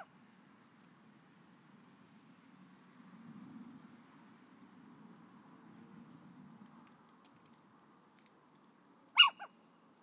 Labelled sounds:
Little Owl (Athene noctua)
- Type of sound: call